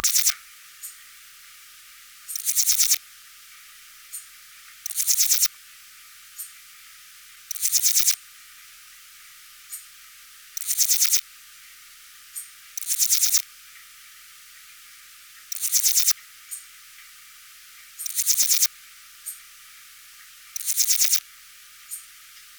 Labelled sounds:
Slim Greek Bush-cricket (Parnassiana tenuis)
- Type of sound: calling song
- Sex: male
- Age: adult
- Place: Arta, Mt. Tsoumerka above Vourgareli, Grat (21° 9' E, 39° 24' N), elev. 1850 m, coll. K.-G. Heller, M. Heller, M. Volleth, location: loc_HEL03025, Greece
- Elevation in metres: 1850
- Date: 2003-08-12 16:00
- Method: studio recording
- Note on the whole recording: original filename: PATE0305.wav